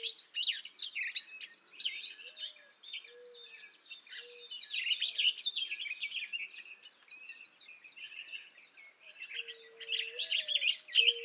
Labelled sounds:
Warbling Vireo (Vireo gilvus)
- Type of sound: song